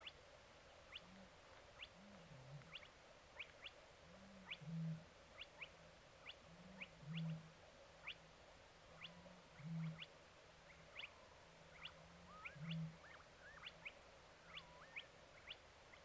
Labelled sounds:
Eurasian Bittern (Botaurus stellaris)
- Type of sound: song
- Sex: male
- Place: Poretskiy rayon, Chuvashia, Russian Federation
- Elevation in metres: 80
- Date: 2013-04-20 23:00